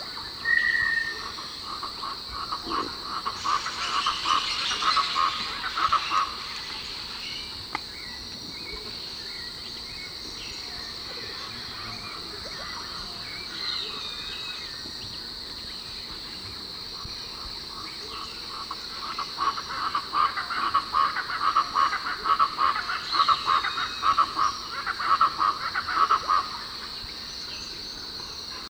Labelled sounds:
Speckled Chachalaca (Ortalis guttata)
- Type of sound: song